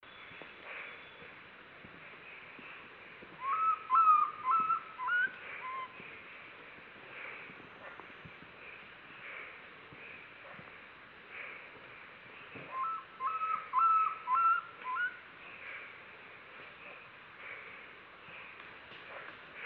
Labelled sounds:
Oriental Bay Owl (Phodilus badius)
- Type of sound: song
- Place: Kaeng Krachan National Park, Ban Krang, KM 15-18, Phetchaburi, Thailand
- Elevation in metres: 320
- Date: 2015-02-02 05:30